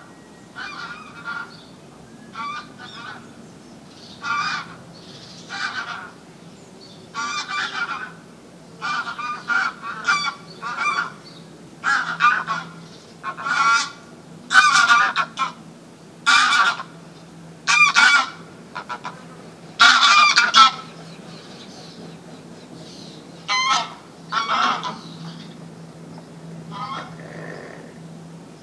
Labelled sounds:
Greylag Goose (Anser anser)